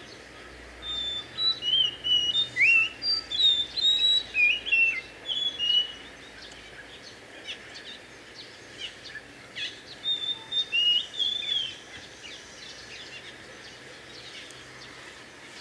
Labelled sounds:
Blue Whistling Thrush (Myophonus caeruleus)
- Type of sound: song